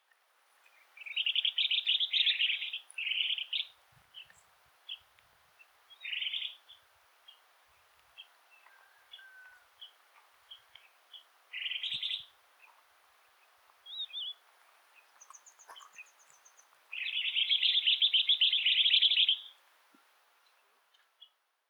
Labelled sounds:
Crested Finchbill (Spizixos canifrons)
- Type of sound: call
- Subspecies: ingrami
- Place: Phou Sam Soum (NE slope), Xiangkhouang Province, Laos
- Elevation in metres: 1900
- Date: 2021-01-20 08:00